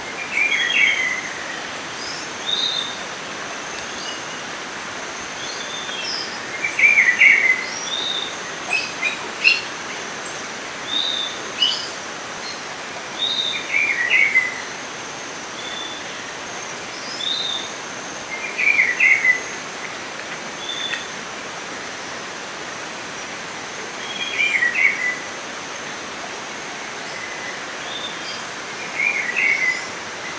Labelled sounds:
Rufous-browed Peppershrike (Cyclarhis gujanensis)
- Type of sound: song
- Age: adult
- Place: ESEC de Murici, Murici-AL, Alagoas, Brazil
- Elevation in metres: 600
- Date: 2022-01-11 7:11